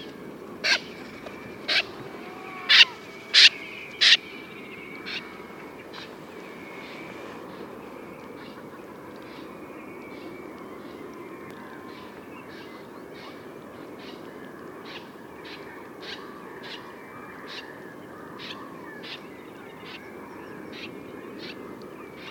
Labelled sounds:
Common Snipe (Gallinago gallinago)